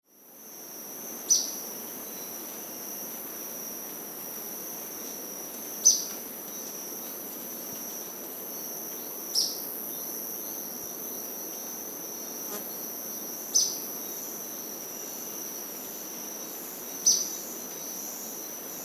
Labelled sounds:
Ornate Flycatcher (Myiotriccus ornatus)
- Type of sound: call
- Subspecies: phoenicurus
- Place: ACP Amuicha Entza, Zamora, Zamora Chinchipe, Ecuador
- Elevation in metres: 1400
- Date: 2013-12-22 12:30